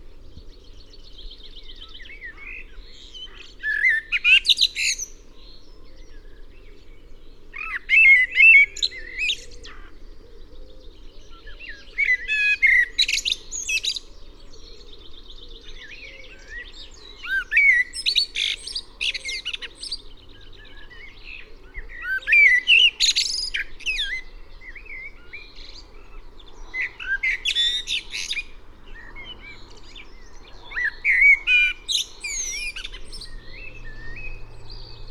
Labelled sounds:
Common Blackbird (Turdus merula)
- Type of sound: song